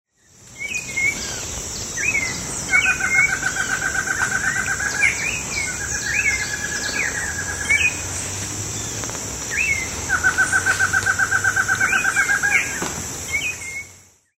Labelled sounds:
Black-crowned Antshrike (Thamnophilus atrinucha)
- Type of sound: duet
- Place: Reserva Natural Cauquitá, Colombia
- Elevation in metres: 1100
- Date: 2022-05-14 10:30